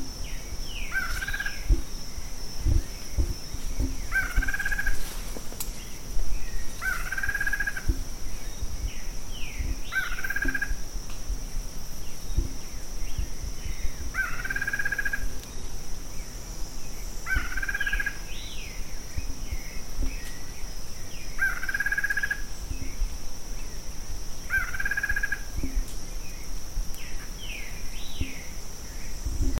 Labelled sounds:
Black-crowned Antshrike (Thamnophilus atrinucha)
- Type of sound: alarm call